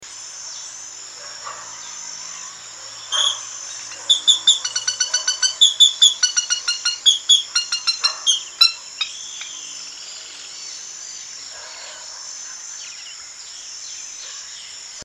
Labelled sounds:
Purple Gallinule (Porphyrio martinica)
- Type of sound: call
- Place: Pluto St, Paramaribo, Suriname
- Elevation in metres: 0
- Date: 2019-07-25 06:29